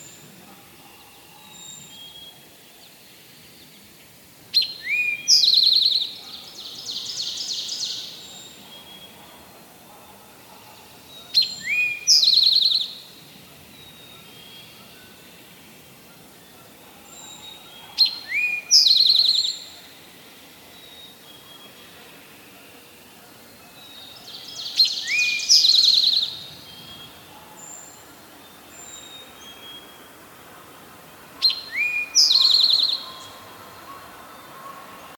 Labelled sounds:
Eastern Towhee (Pipilo erythrophthalmus)
- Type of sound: song